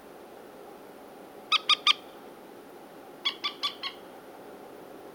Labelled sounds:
Common Moorhen (Gallinula chloropus)
- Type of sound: nocturnal flight call
- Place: Saint-Rambert-d'Albon, Drôme, Auvergne-Rhône-Alpes, France
- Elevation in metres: 160
- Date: 2020-03-25 22:30